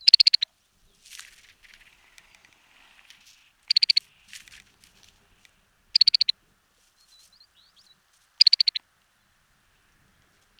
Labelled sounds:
Smith's Longspur (Calcarius pictus)
- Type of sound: call